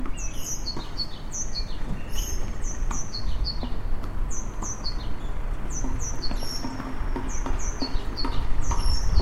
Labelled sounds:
African Blue Tit (Cyanistes teneriffae)
- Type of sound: song
- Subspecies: teneriffae
- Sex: male
- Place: Santa Cruz de Tenerife, Tenerife, Canary Islands, Spain
- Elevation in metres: 70
- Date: 2019-04-07 15:30
- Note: Adult male singing in the city. Background sounds include one singing Blackbird, a car and people playing tennis